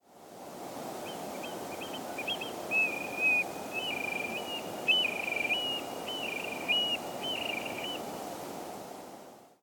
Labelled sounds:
Eurasian Stone-curlew (Burhinus oedicnemus)
- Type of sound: nocturnal flight call
- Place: Tarnos, Landes, Nouvelle-Aquitaine, France
- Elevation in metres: 40
- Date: 2020-03-13 02:15
- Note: Filters used : high pass filter : 1000kHz - 12 dB, amplify : 20dB, fade in, fade out